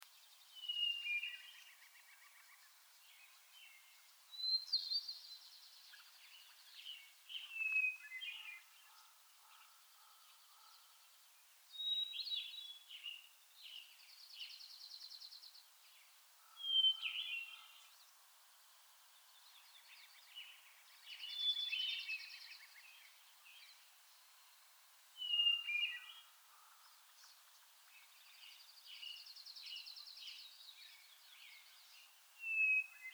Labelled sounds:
Hermit Thrush (Catharus guttatus)
- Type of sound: song
- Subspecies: auduboni
- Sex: male
- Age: adult
- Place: Agua Chiquita area, Sacramento Mountains, Otero County, New Mexico, United States
- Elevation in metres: 2900
- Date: 2020-06-19 06:18